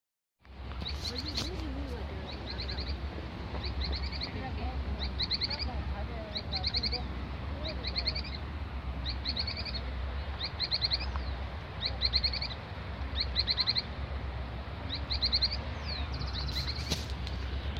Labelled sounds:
Spix's Spinetail (Synallaxis spixi)
- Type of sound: song
- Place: Buenos Aires, Comuna 1, Ciudad Autónoma de Buenos Aires, Argentina
- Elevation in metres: 20
- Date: 2016-10-09 05:00
- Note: sonido fuerte y claro en un matorral a la vera del Rio de la Plata